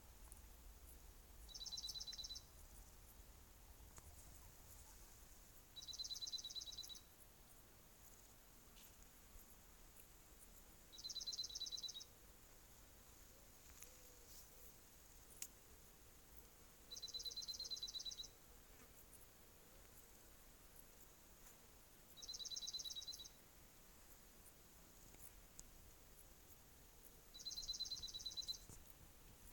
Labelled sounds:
Cirl Bunting (Emberiza cirlus)
- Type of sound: song
- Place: Arrondissement de Dinant (near Anhee), Province of Namur, Wallonia, Belgium
- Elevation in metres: 120
- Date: 2022-07-18 18:00